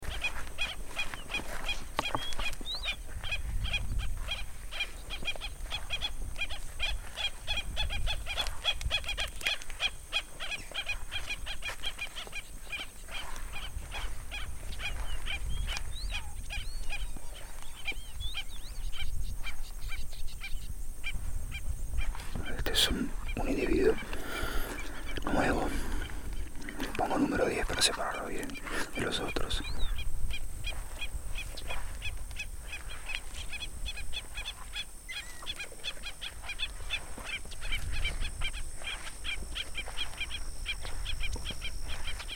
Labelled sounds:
Ibera Seedeater (Sporophila digiacomoi)
- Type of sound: song
- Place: Estancia San Alonso (CLT), Corrientes, Argentina
- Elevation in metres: 60
- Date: 2011-02-20 09:30